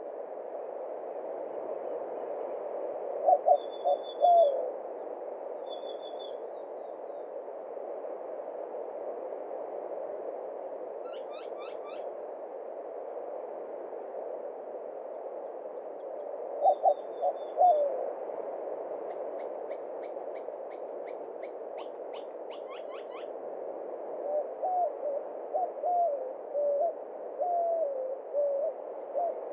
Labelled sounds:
White-winged Dove (Zenaida asiatica)
- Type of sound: song